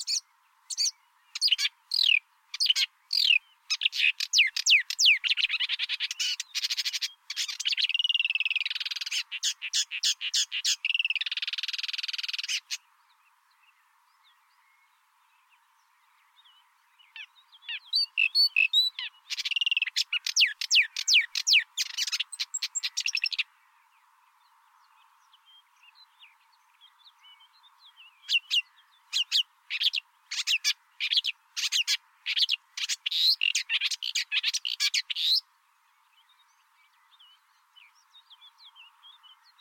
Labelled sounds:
Marsh Warbler (Acrocephalus palustris)
- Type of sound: song